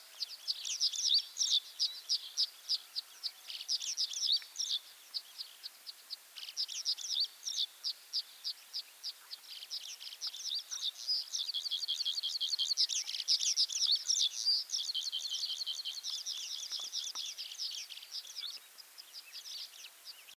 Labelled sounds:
Blyth's Pipit (Anthus godlewskii)
- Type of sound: song